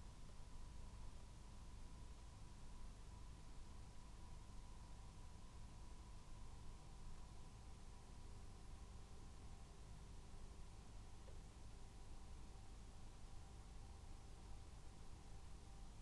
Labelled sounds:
Tawny Owl (Strix aluco)
- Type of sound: call